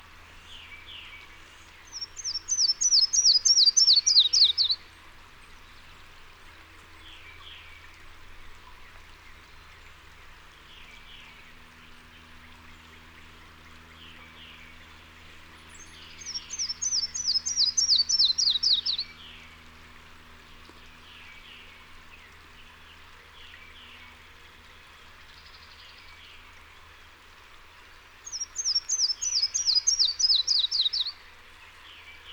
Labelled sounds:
Yellow-throated Warbler (Setophaga dominica)
- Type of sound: song
- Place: Pater Wildlife Area, Butler County, Ohio, United States
- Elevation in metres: 160
- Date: 2009-04-17 9:00